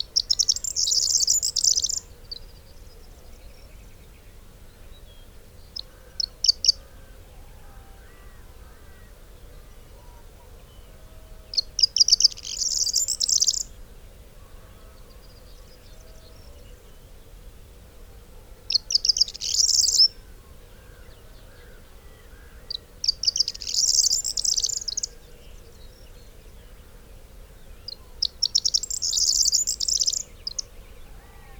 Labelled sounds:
Corn Bunting (Emberiza calandra)
- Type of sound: song